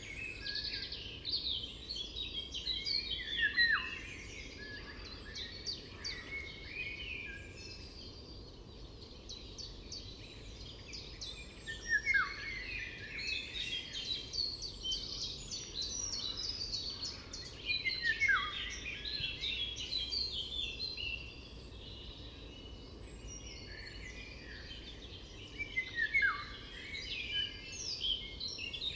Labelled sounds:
Eurasian Golden Oriole (Oriolus oriolus)
- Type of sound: song